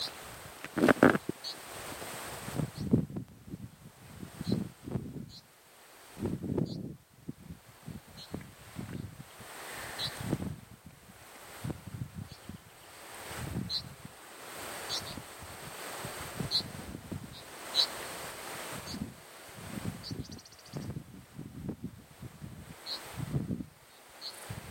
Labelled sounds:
Eastern Meadowlark (Sturnella magna)
- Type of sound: call
- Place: Douro-Dummer (near Warsaw), Peterborough County, Ontario, Canada
- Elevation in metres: 220
- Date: 2016-08-05 11:00